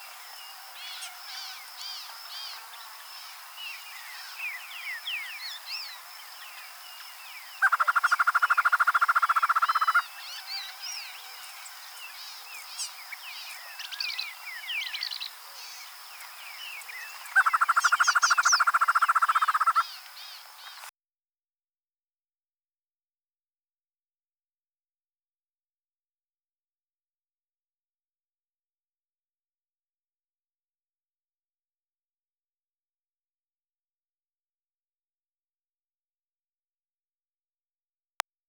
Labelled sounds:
Collared Antshrike (Thamnophilus bernardi)
- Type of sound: song